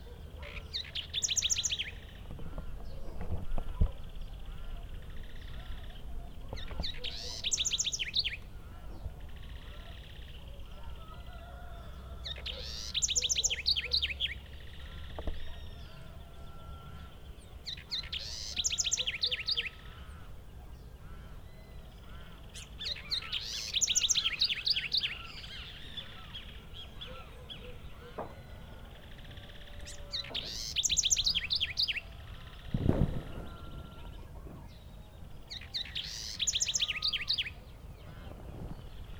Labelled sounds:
House Wren (Troglodytes aedon)
- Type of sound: song